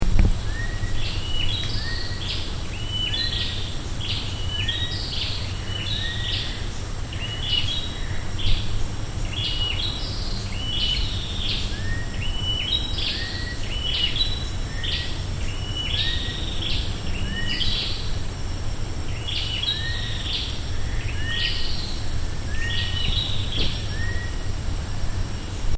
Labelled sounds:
Ashy Tailorbird (Orthotomus ruficeps)
- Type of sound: call, song
- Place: Rainforest Discovery Center, Sepilok, Sabah, Borneo, Malaysia
- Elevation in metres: 20
- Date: 2013-07-24 10:30
- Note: This unknown call was taken from the Rainforest Discovery Centre in Sepilok. No sightings to go with it I'm afraid. Whilst trekking around the rain-forest there were often bird calls that were coming from deeper into the forest than I could see .. or the birds were closer but just not visible in the canopy. I'm hoping someone can recognise at least some of these to assuage my curiosity ! Note that I have amplified some of the tracks and others have had to be converted from WAV files to MP3s to comply with the forum maximum file sizes. In this file there are two birds calling (or is it the same bird) ? All calls were unsolicited All calls recorded on an Olympus LS-14. WAV files are available. Thanks ! Kevin